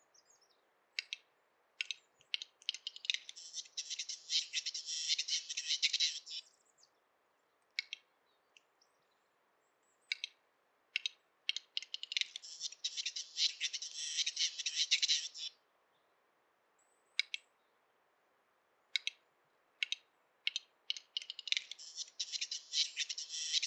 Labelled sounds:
Western Capercaillie (Tetrao urogallus)
- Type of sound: song